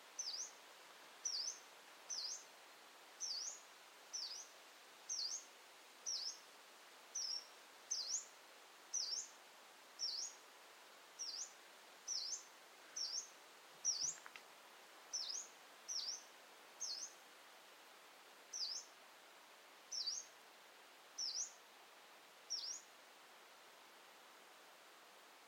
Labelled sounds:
Yellow-browed Warbler (Phylloscopus inornatus)
- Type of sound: call
- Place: Låddholmsviken, Kungsbacka Municipality, Halland County, Sweden
- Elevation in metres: 0
- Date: 2023-09-24 14:30